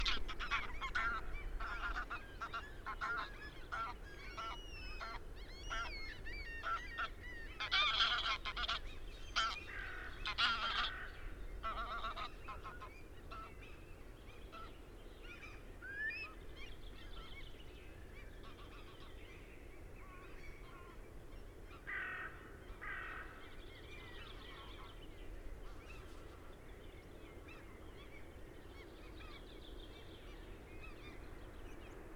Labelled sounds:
Greylag Goose (Anser anser)
- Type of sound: flight call
- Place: Dervaig, Argyll and Bute, Scotland, United Kingdom
- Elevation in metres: 0
- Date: 2015-04-16 06:09
- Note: Greylag goose flight calls ... not filtered ... parabolic ... background noise